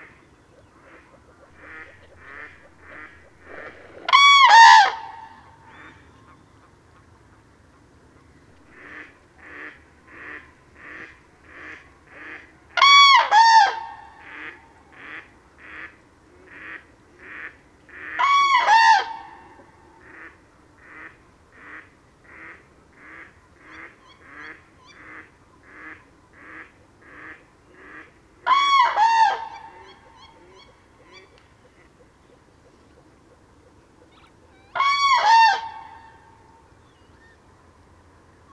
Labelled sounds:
Common Crane (Grus grus)